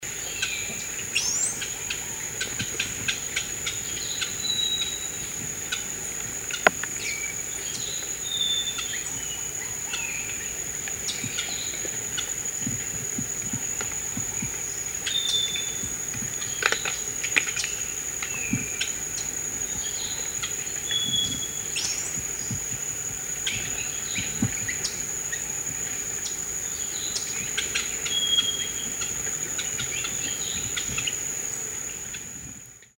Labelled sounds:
Grey-and-gold Tanager (Poecilostreptus palmeri)
- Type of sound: call
- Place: Pichincha: Río Silanche N Simón Bolívar, Ecuador
- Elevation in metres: 480
- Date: 1995-09-24 11:50